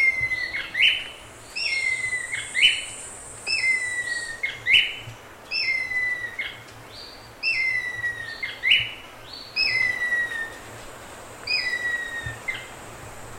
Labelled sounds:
Rufous-tailed Attila (Attila phoenicurus)
- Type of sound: call